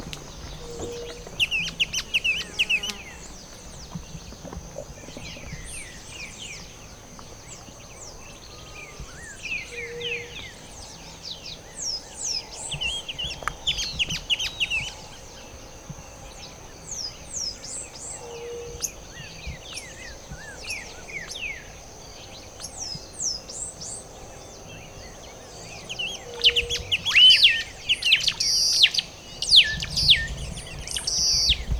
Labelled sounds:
Black-and-white Becard (Pachyramphus albogriseus)
- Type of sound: song
- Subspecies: salvini
- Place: Bellavista (near San Agustin), Jaén, Cajamarca, Peru
- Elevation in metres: 750
- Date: 2022-11-19 06:30